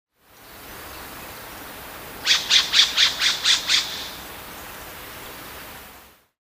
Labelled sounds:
Island Scrub Jay (Aphelocoma insularis)
- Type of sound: flight call
- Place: Prisoner's Harbor, Santa Cruz Island, Santa Barbara Co., California, United States
- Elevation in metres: 0
- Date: 2017-02-12 11:36